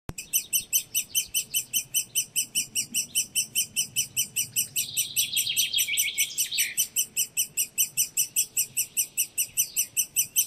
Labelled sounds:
Great Spotted Woodpecker (Dendrocopos major)
- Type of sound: begging call
- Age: juvenile
- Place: Dahme-Spreewald (near Königs Wusterhausen), Brandenburg, Germany
- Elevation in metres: 40
- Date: 2016-06-07 13:15
- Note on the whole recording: in the tree cave